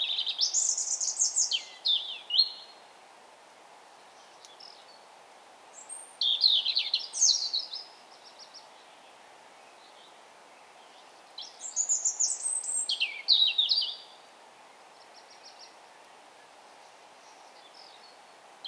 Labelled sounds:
European Robin (Erithacus rubecula)
- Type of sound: song